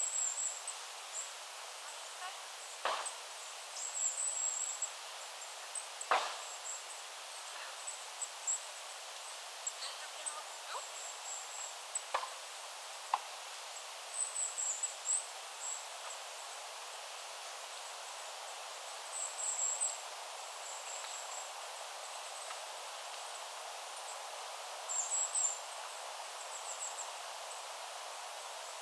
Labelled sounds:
Goldcrest (Regulus regulus)